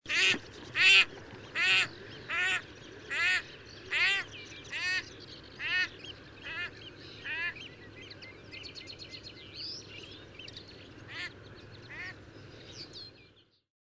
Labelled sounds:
Gadwall (Mareca strepera)
- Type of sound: call
- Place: Scherpenisse, Tholen, Zeeland, Netherlands
- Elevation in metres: 0
- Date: 2019-05-23 07:15
- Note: A couple in flight, presumably the female vocalizing